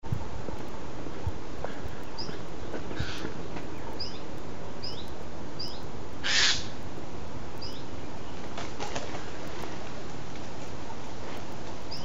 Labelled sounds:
Common Chiffchaff (Phylloscopus collybita)
- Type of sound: call
- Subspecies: collybita
- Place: Kuertekotten, Leverkusen, Germany
- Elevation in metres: 60
- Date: 2011-05-01